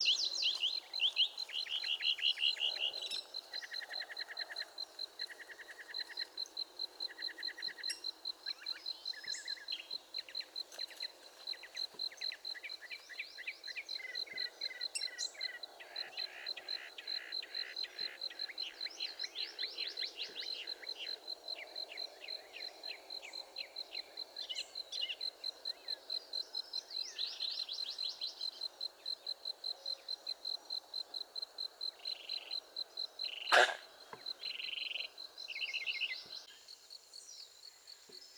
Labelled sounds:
Northern Mockingbird (Mimus polyglottos)
- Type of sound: imitation, song
- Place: Guadalupe Hidalgo, Soledad Etla, Oaxaca, Mexico
- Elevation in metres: 1600
- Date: 2022-07-29 09:32